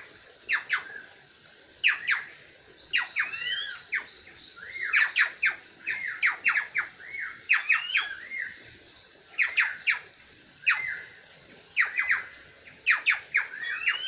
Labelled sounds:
Black-chested Jay (Cyanocorax affinis)